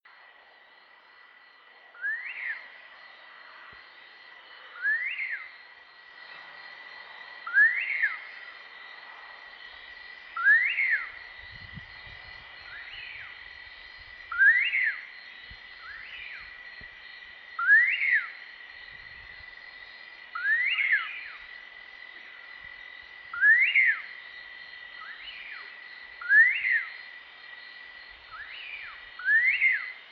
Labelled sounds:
Pauraque (Nyctidromus albicollis)
- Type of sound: song
- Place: Arenal Volcano National Park, San Carlos, Provincia de Alajuela, Costa Rica
- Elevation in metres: 550
- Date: 2019-02-19 21:30